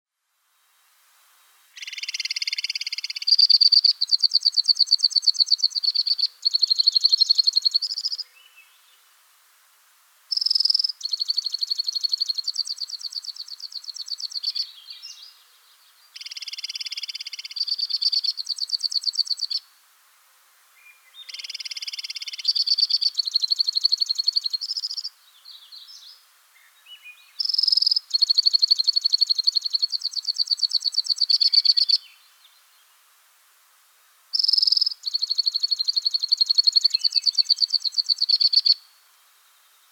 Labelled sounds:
Two-barred Crossbill (Loxia leucoptera)
- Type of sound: call, song
- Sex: male
- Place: Parc national des Grands-Jardins, Charlevoix, Québec, Canada
- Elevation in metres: 700
- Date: 2014-07-13 06:17
- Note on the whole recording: Second male featured in XC192150 singing from the top of a tree. Habitat: mature coniferous forest